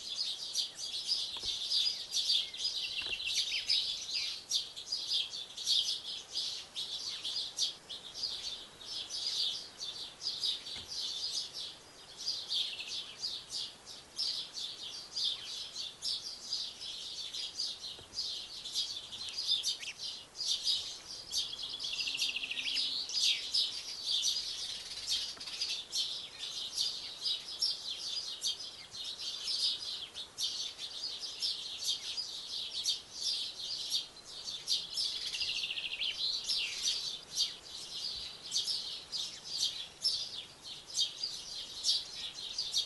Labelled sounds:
House Sparrow (Passer domesticus)